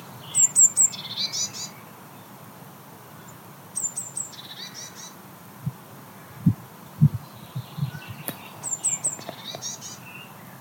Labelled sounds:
Eurasian Blue Tit (Cyanistes caeruleus)
- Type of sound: song
- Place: Home, Highland Council, Scotland, United Kingdom
- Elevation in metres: 70
- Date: 2020-04-28 17:00